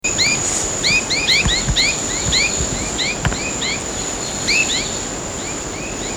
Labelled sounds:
Santa Cruz White-eye (Zosterops sanctaecrucis)
- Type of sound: flight call
- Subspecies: sanctaecrucis
- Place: near Lata, Nendo, Santa Cruz, Solomon Islands
- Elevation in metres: 100